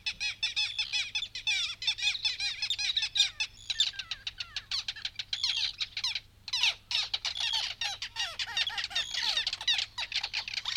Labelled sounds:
Little Gull (Hydrocoloeus minutus)